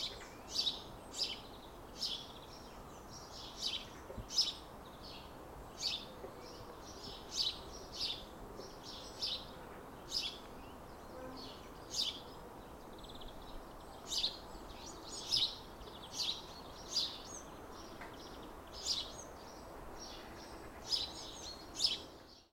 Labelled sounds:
House Sparrow (Passer domesticus)
- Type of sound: call